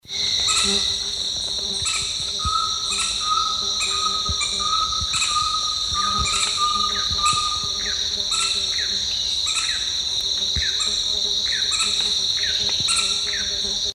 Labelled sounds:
Crimson-crested Woodpecker (Campephilus melanoleucos)
- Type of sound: call, calls
- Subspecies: melanoleucos
- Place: Pastaza: Churunalpi, 5 km N Canelos, Ecuador
- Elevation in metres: 600
- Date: 1996-09-14 8:30